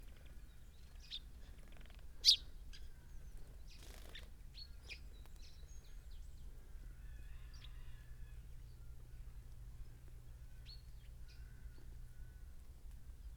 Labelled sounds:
Eurasian Tree Sparrow (Passer montanus)
- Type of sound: call, flight call
- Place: Ryedale District (near West Heslerton), North Yorkshire, England, United Kingdom
- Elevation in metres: 170
- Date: 2016-04-12 08:14